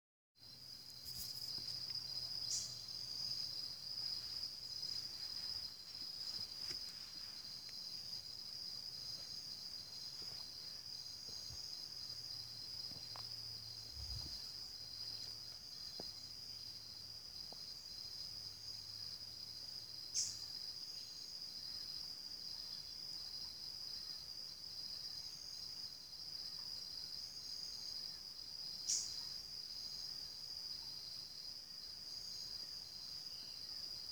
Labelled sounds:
Buff-browed Foliage-gleaner (Syndactyla rufosuperciliata)
- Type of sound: song
- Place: Capital, Misiones, Argentina
- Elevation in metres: 150
- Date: 2015-02-14 08:00